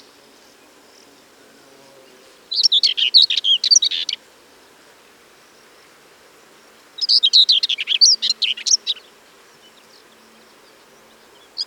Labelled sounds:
Common Whitethroat (Curruca communis)
- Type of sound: song